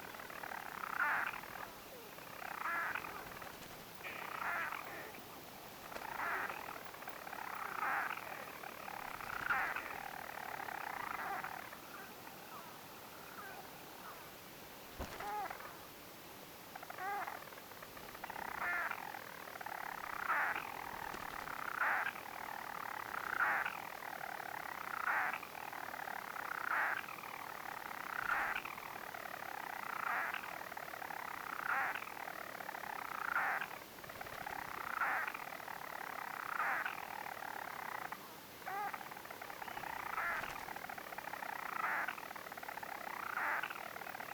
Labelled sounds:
European Storm Petrel (Hydrobates pelagicus)
- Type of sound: call